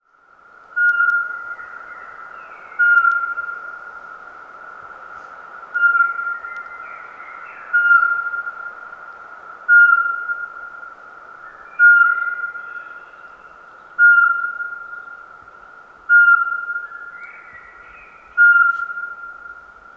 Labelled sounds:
Eurasian Pygmy Owl (Glaucidium passerinum)
- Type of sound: song
- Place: Hampen, Ikast-Brande Municipality, Central Denmark Region, Denmark
- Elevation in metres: 80
- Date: 2024-03-21 18:55